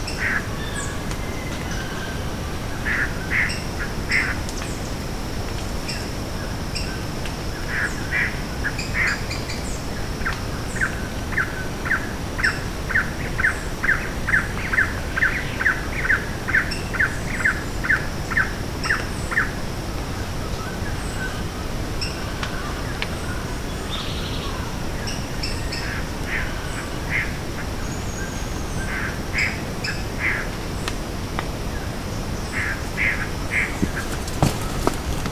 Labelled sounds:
Grey Antbird (Cercomacra cinerascens)
- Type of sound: song